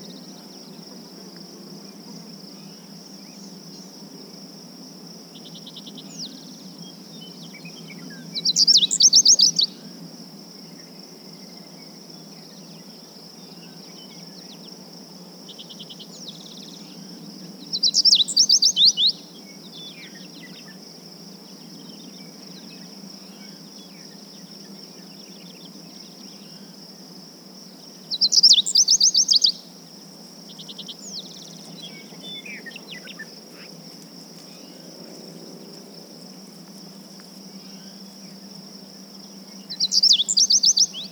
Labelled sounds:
Lazuli Bunting (Passerina amoena)
- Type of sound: song